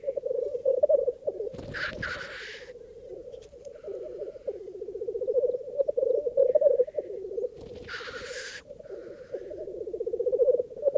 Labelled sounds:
Black Grouse (Lyrurus tetrix)
- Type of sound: display